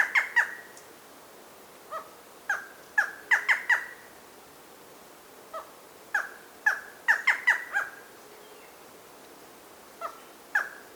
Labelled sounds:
Barred Forest Falcon (Micrastur ruficollis)
- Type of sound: song